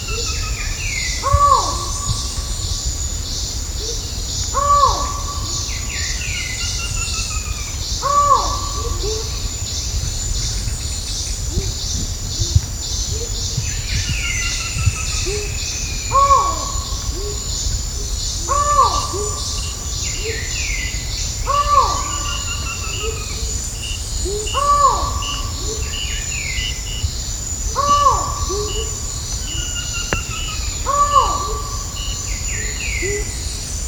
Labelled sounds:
Collared Forest Falcon (Micrastur semitorquatus)
- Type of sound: dawn song